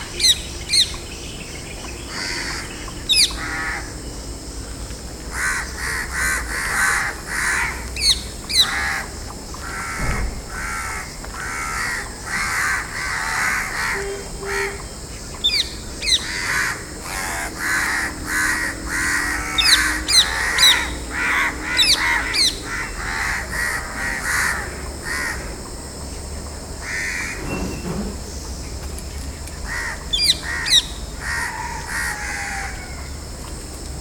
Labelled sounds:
Rose-ringed Parakeet (Psittacula krameri)
- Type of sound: flight call